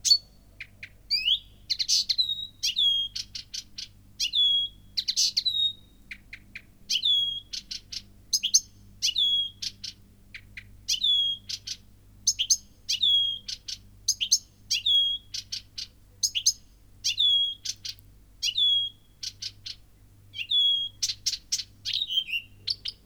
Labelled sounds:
Blyth's Reed Warbler (Acrocephalus dumetorum)